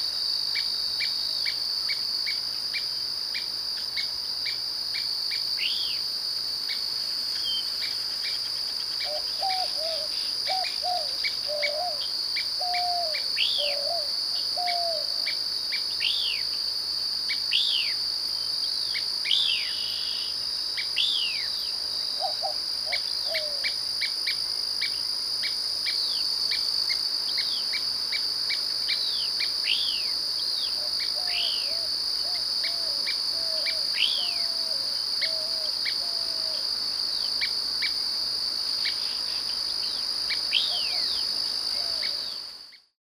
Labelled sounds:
Couch's Kingbird (Tyrannus couchii)
- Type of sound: song